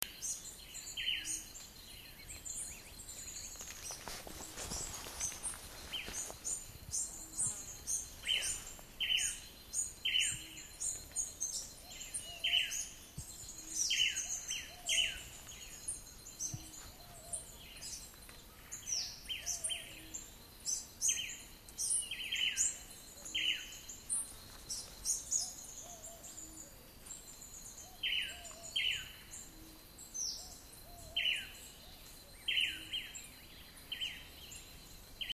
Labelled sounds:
Yungas Manakin (Chiroxiphia boliviana)
- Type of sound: call
- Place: Urpuma, Sandillani, PNN Cotapata, La Paz, Bolivia
- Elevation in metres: 1950